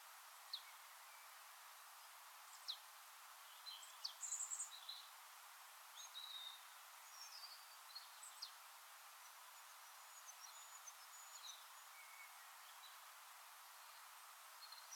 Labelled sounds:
European Robin (Erithacus rubecula)
- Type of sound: song